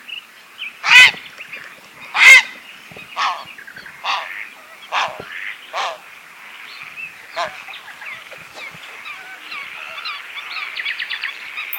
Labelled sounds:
Grey Heron (Ardea cinerea)
- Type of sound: flight call
- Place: Vauvert, Gard, Languedoc-Roussillon, France
- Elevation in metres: 0
- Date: 2017-05-19 21:30